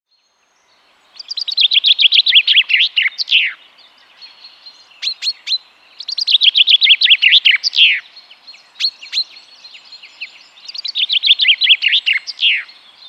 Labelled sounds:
Common Chaffinch (Fringilla coelebs)
- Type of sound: call, song
- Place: Vaippilainen, Heinola, Finland
- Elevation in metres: 90
- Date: 1994-04-13